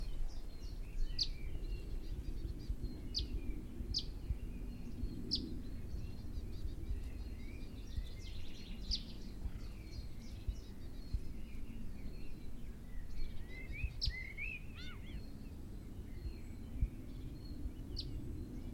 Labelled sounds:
Eastern Bonelli's Warbler (Phylloscopus orientalis)
- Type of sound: call
- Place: Menemen, Izmir, Turkey
- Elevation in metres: 550
- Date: 2013-04-19 19:30